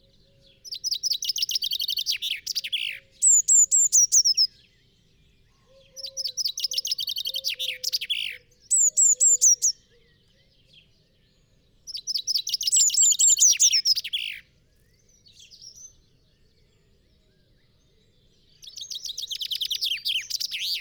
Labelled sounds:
Eurasian Blue Tit (Cyanistes caeruleus)
- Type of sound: song